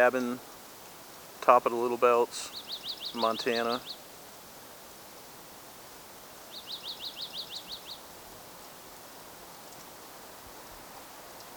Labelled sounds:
Dark-eyed Junco (Junco hyemalis)
- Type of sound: song